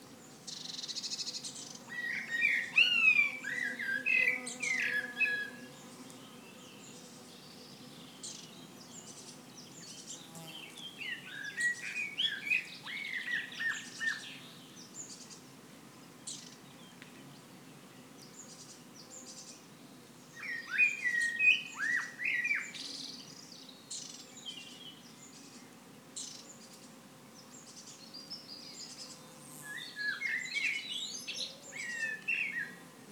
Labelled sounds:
Common Blackbird (Turdus merula)
- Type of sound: song